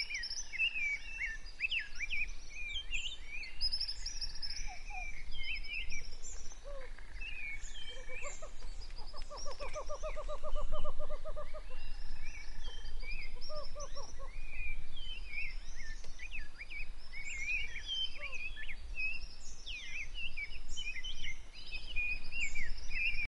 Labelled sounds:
Tropical Screech Owl (Megascops choliba)